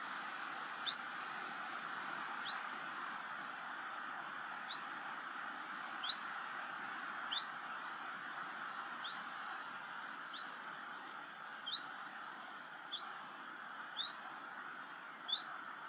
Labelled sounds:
Common Chiffchaff (Phylloscopus collybita)
- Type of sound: call
- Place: Bobingen / Schwettinger -in Bayern, Germany
- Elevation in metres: 516
- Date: 2019-09-30